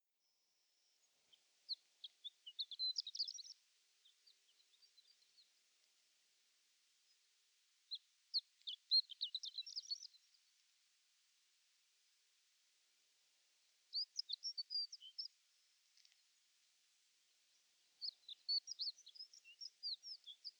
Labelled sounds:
Horned Lark (Eremophila alpestris)
- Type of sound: flight call, song
- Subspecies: arcticola
- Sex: male
- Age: adult
- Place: Unorganized Yukon (near Tagish), Yukon, Yukon, Canada
- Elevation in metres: 1600
- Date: 2019-07-05 04:15